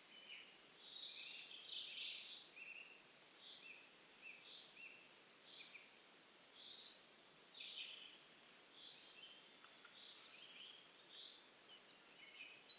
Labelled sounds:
Red-breasted Flycatcher (Ficedula parva)
- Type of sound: song